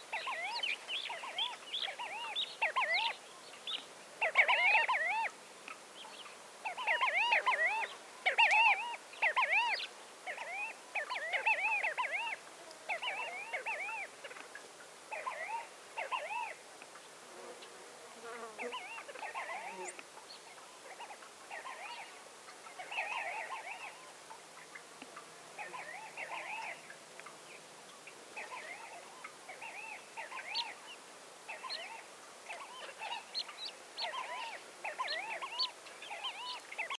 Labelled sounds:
Namaqua Sandgrouse (Pterocles namaqua)